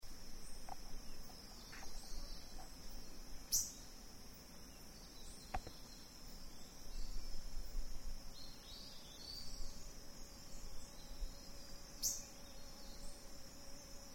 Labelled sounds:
Sulawesi Bush Warbler (Locustella castanea)
- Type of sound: call
- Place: Gunung Ambang, Sulawesi, Indonesia
- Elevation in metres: 1300
- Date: 2011-08-17 10:15